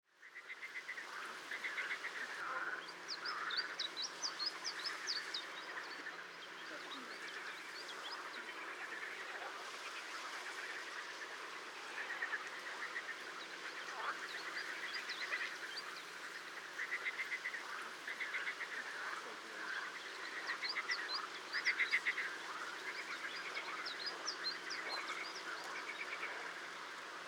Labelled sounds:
Common Chiffchaff (Phylloscopus collybita)
- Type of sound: song
- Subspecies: tristis
- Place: Babolsar, Mazandaran Province, Iran
- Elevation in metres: -20
- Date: 2017-04-16 12:08